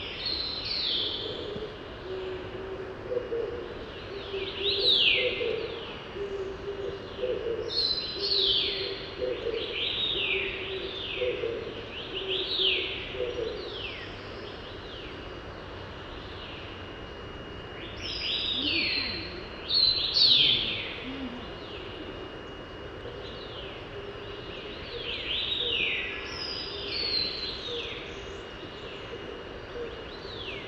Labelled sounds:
Oriental Turtle Dove (Streptopelia orientalis)
- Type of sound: song
- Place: Xitou, Taiwan
- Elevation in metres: 1300
- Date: 2020-07-19 09:00